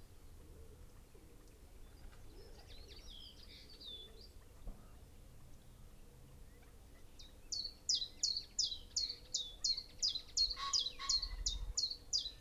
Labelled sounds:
Common Chiffchaff (Phylloscopus collybita)
- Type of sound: song